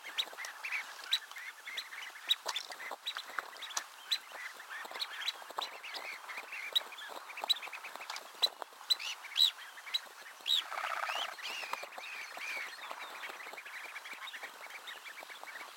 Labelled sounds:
Red Phalarope (Phalaropus fulicarius)
- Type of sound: call, song
- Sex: female, male
- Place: Kongsfjorden, Svalbard, Norway
- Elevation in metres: 5
- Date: 2014-07-07 12:00
- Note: Audio extracted from videorecording with Canon 5DIII internal mic, and edited in Audacity Feeding birds